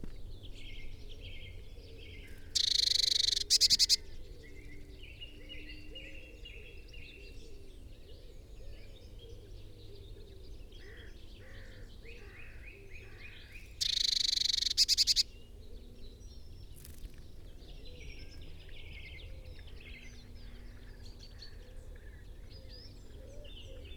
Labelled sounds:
Eurasian Blue Tit (Cyanistes caeruleus)
- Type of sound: call
- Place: Ryedale District (near West Lutton), North Yorkshire, England, United Kingdom
- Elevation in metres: 110
- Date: 2015-04-05 08:08